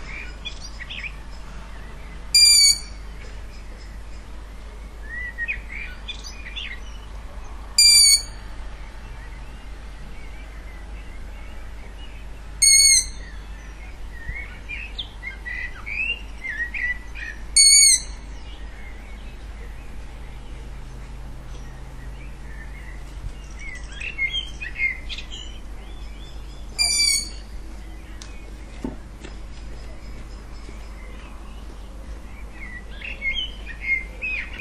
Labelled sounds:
Long-eared Owl (Asio otus)
- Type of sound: begging call